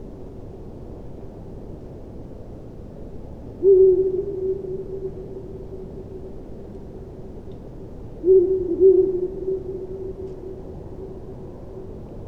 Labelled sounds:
Ural Owl (Strix uralensis)
- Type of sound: song